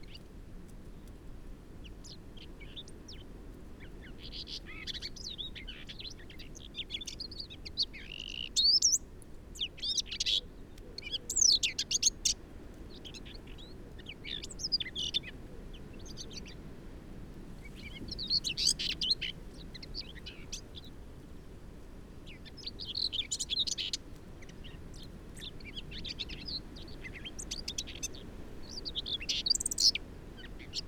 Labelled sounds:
Common Whitethroat (Curruca communis)
- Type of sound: song
- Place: Ryedale District (near Weaverthorpe), North Yorkshire, England, United Kingdom
- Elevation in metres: 110
- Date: 2017-05-01 08:03